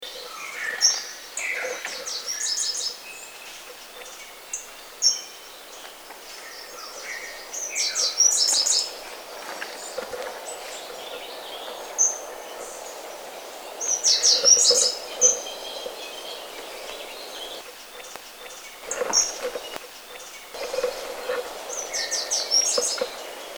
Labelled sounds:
Rufous-capped Brushfinch (Atlapetes pileatus)
- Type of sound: song
- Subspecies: dilutus
- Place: Reserva de la Chara Pinta (Tufted Jay Preserve), Sinaloa, Mexico
- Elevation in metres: 2200
- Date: 2015-04-15 07:52
- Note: Probably same bird as XC352145